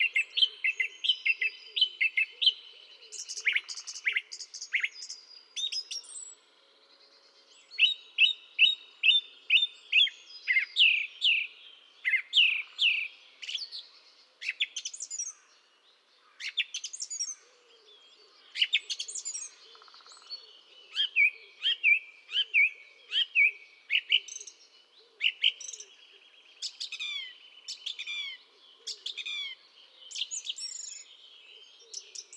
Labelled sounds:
Song Thrush (Turdus philomelos)
- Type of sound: song